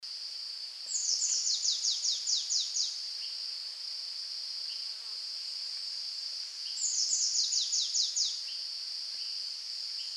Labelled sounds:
Handsome Sunbird (Aethopyga bella)
- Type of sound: song
- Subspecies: bonita
- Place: Nug-As Forest, Alcoy, Cebu, Central Visayas, Philippines
- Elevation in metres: 750
- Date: 2020-03-01 06:46